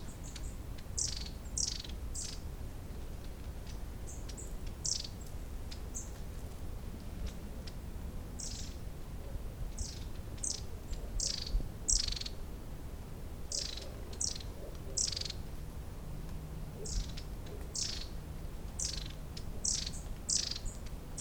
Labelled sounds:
Long-tailed Tit (Aegithalos caudatus)
- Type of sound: call